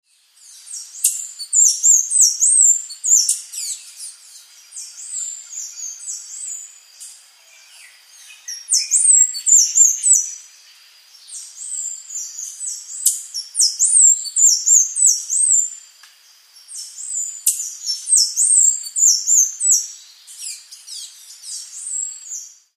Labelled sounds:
Orange-billed Sparrow (Arremon aurantiirostris)
- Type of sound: call, song
- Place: Rancho Naturalista, Costa Rica
- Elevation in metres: 950
- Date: 2016-09-19 05:30
- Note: High-pass filter used. Recorded at the moth light; forested area. Two birds singing, smacking, and producing a wheezy, tanager-like call. There were at least four birds present every morning; one of them was an immature bird